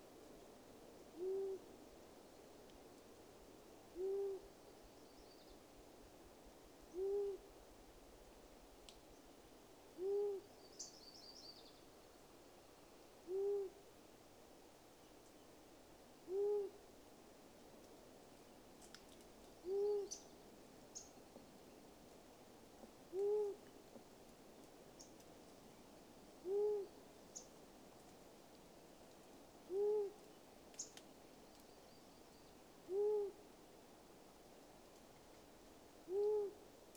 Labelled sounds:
Long-eared Owl (Asio otus)
- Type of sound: song